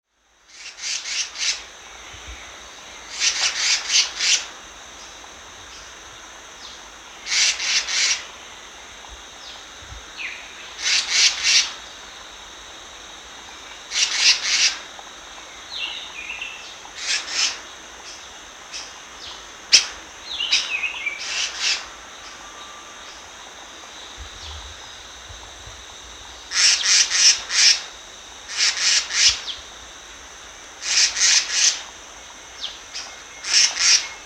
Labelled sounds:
Black-naped Monarch (Hypothymis azurea)
- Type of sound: call
- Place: Danum Valley, Sabah, Borneo, Malaysia
- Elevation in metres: 240